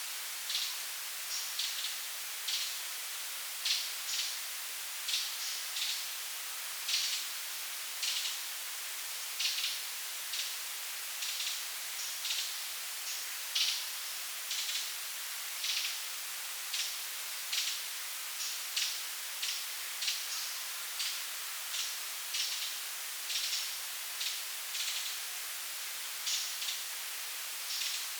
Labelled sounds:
Evergreen Forest Warbler (Bradypterus lopezi)
- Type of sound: call